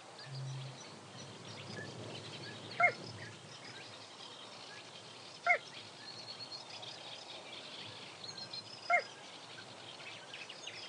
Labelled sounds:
Little Crake (Zapornia parva)
- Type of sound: song